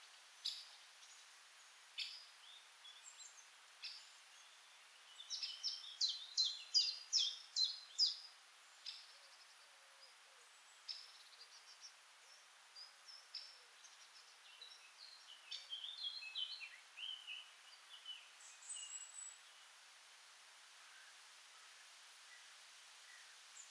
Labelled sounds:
Common Chiffchaff (Phylloscopus collybita)
- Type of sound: song